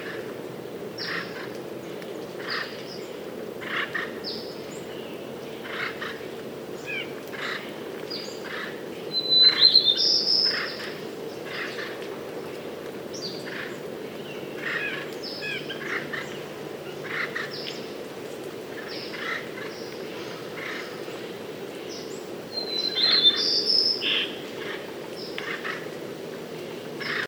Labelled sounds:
White-crowned Sparrow (Zonotrichia leucophrys)
- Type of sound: song